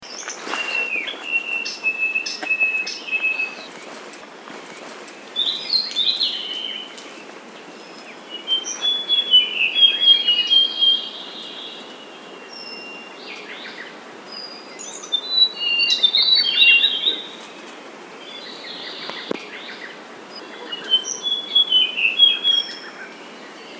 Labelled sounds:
Chinese Blue Flycatcher (Cyornis glaucicomans)
- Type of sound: song
- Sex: male
- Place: Laojunshan NP, Yibin, Sichuan, China
- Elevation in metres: 1000
- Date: 2013-05-22 09:18